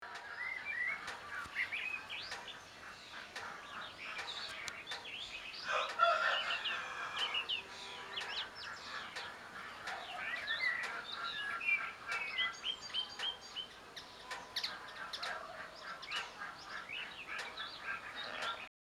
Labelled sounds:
Common Blackbird (Turdus merula)
- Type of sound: song
- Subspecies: merula
- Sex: male
- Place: Toky, Pidvolochys'kyi district, Ternopil's'ka oblast, Ukraine
- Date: 2019-06-03 07:03